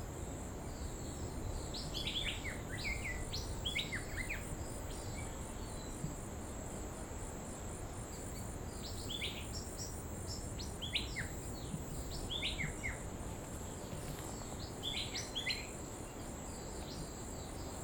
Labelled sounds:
Melanesian Whistler (Pachycephala chlorura)
- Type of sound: song